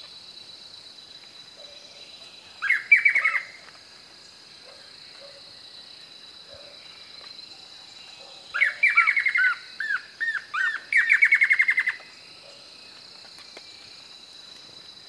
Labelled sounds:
Blackish Antbird (Cercomacroides nigrescens)